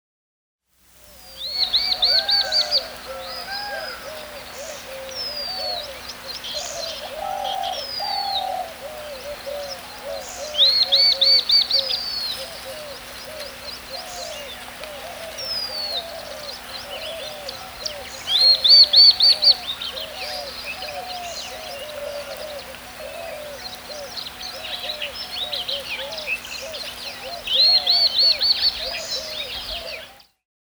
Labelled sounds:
Chestnut-capped Babbler (Timalia pileata)
- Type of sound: call
- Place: Chitwan National Park, Nepal
- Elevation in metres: 200
- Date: 1990-03-23 09:00
- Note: Unlabelled recording but, once again, sounds very familiar but I can't seem to find a match. Resolved after ID by Paul Holt and verified after checking against other XC calls from this species